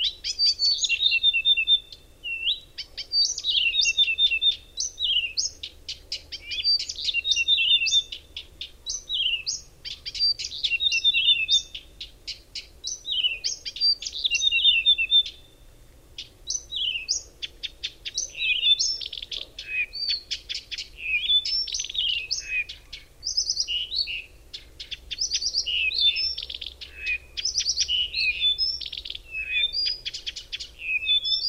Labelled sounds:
Blyth's Reed Warbler (Acrocephalus dumetorum)